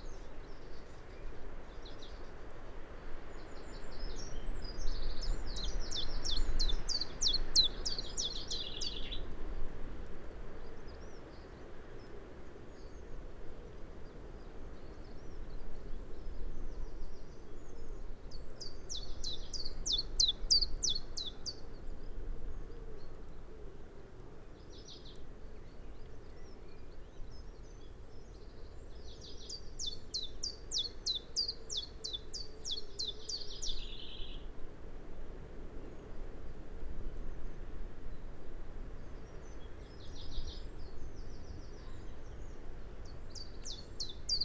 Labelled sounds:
Common Chiffchaff (Phylloscopus collybita)
- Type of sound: song